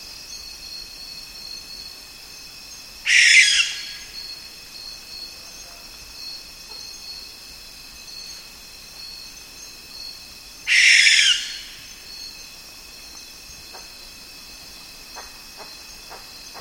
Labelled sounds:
Sulawesi Masked Owl (Tyto rosenbergii)
- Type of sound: call